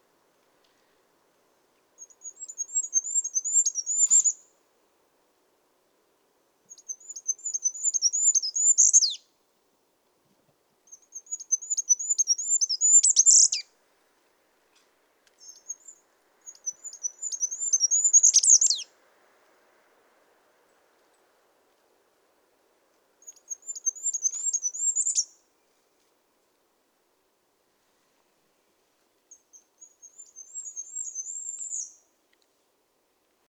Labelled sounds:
Goldcrest (Regulus regulus)
- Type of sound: song